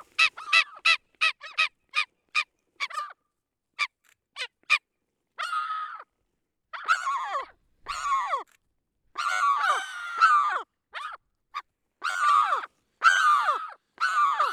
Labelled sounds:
Brown Skua (Stercorarius antarcticus)